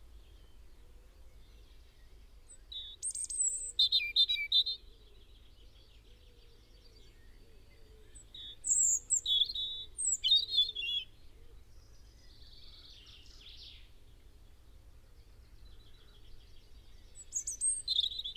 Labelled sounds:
European Robin (Erithacus rubecula)
- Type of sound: song